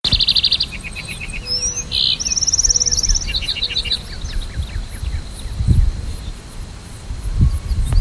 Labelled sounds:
Lark Sparrow (Chondestes grammacus)
- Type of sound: song
- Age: adult
- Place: Merkel, Taylor County, Texas, United States
- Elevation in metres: 650
- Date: 2021-07-02 19:30
- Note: Amplified. Changed from Mp4 to Mp3